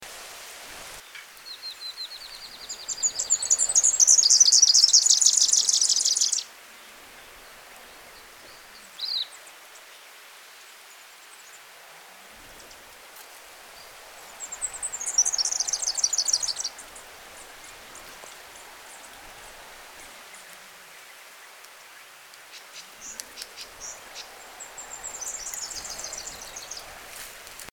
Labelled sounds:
Superb Fairywren (Malurus cyaneus)
- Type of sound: song
- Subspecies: cyanochlamys
- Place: Anglesea Heath, Surf Coast Shire, Victoria, Australia
- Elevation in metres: 70
- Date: 2015-10-17 14:17